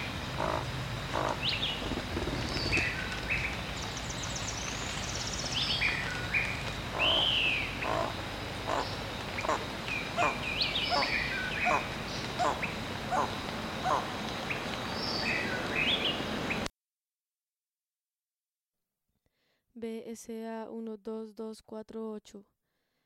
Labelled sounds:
Crimson-rumped Toucanet (Aulacorhynchus haematopygus)
- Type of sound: call